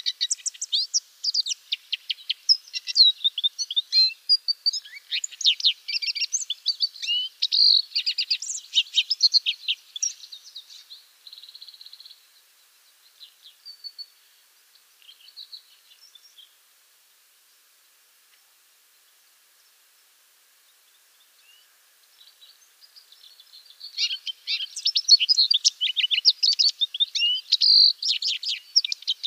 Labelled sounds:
Lawrence's Goldfinch (Spinus lawrencei)